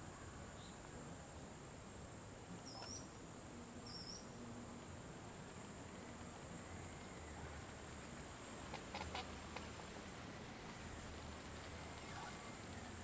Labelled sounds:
Ochre-lored Flatbill (Tolmomyias flaviventris)
- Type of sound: song